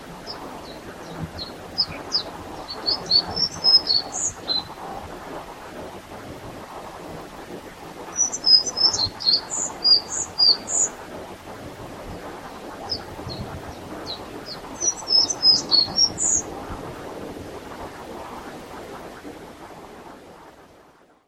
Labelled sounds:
Semicollared Flycatcher (Ficedula semitorquata)
- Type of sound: song